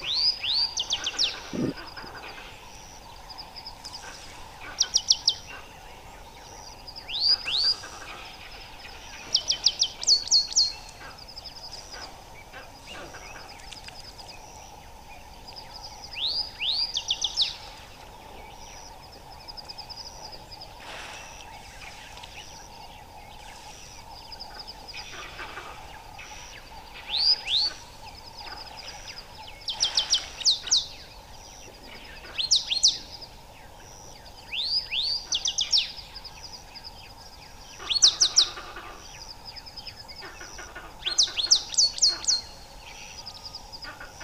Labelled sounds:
African Pied Wagtail (Motacilla aguimp)
- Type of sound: song